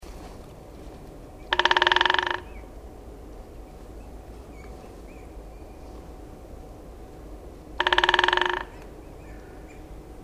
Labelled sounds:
Great Spotted Woodpecker (Dendrocopos major)
- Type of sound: drumming
- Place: Cevo, Provincia di Brescia, Lombardia, Italy
- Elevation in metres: 1200
- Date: 2016-03-14 11:30